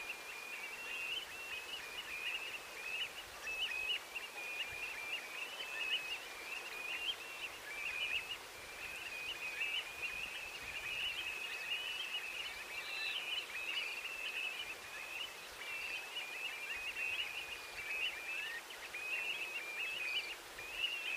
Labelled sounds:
Common Ringed Plover (Charadrius hiaticula)